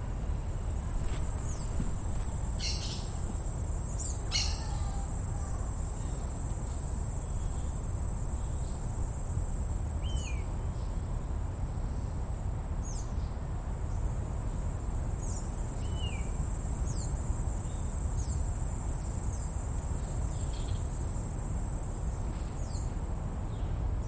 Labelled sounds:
Orange-crowned Oriole (Icterus auricapillus)
- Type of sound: song